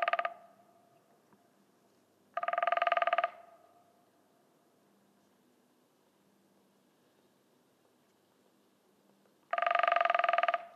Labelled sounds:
Arizona Woodpecker (Leuconotopicus arizonae)
- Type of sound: drumming